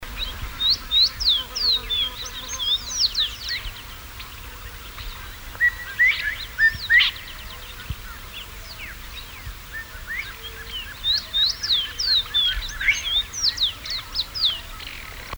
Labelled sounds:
Ruddy-breasted Seedeater (Sporophila minuta)
- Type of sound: song
- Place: Sabana Grande (aprox 20 km al W de la ciudad de Riohacha), Municipio Riohacha, La Guajira, Colombia
- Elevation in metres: 3
- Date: 2000-11-01